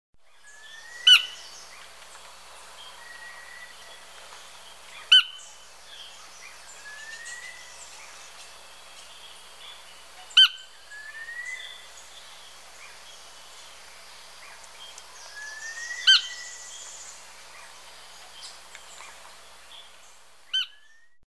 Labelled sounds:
Narino Tapaculo (Scytalopus vicinior)
- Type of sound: call
- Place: Pichincha: Mindo area, Ecuador
- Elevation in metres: 1600